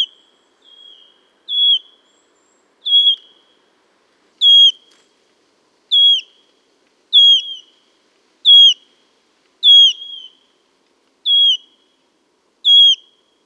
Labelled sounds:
Wood Warbler (Phylloscopus sibilatrix)
- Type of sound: alarm call